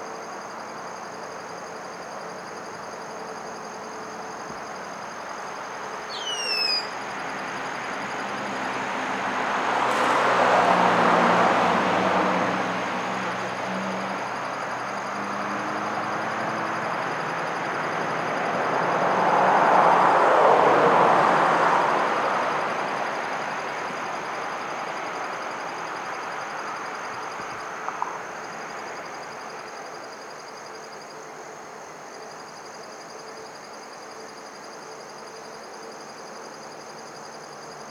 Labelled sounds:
Black-and-crimson Oriole (Oriolus cruentus)
- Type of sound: call